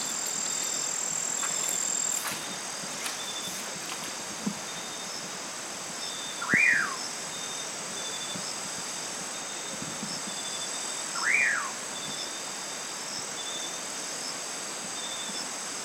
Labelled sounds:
Pauraque (Nyctidromus albicollis)
- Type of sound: song